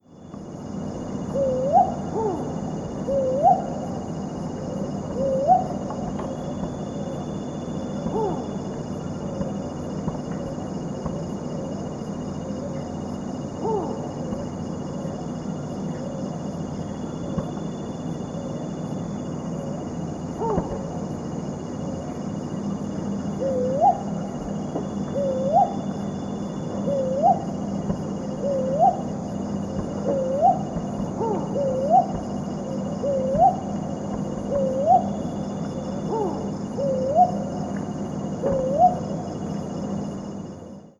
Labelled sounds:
Brown Hawk-Owl (Ninox scutulata)
- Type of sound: song
- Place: Kampar Peninsula, Pelalawan Regency, Riau, Indonesia
- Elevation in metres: 20
- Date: 2021-07-14 18:00
- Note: Amplified to -6dB High pass and Low pass filter (6db) 1 second fade in fade out effect